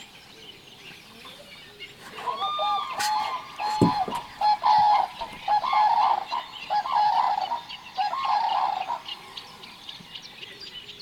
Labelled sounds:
Common Crane (Grus grus)
- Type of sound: call
- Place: Dahme-Spreewald (near Heidesee), Brandenburg, Germany
- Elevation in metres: 40
- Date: 2019-06-03 04:36